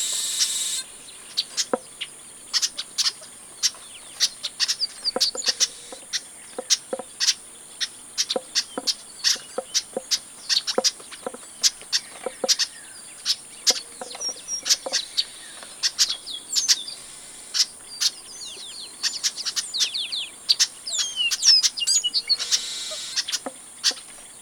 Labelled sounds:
Chestnut-capped Blackbird (Chrysomus ruficapillus)
- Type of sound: canto